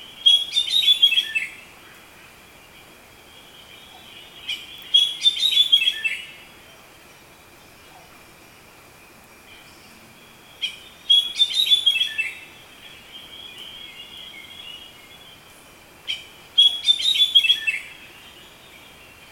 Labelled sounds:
Visayan Bulbul (Hypsipetes guimarasensis)